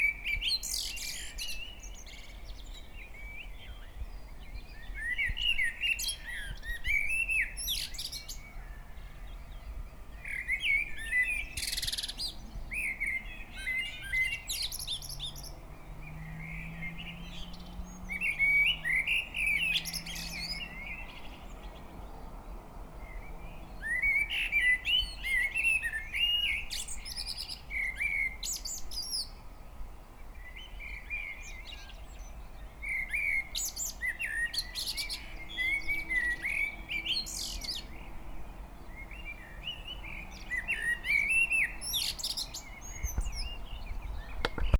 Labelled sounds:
Common Blackbird (Turdus merula)
- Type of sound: song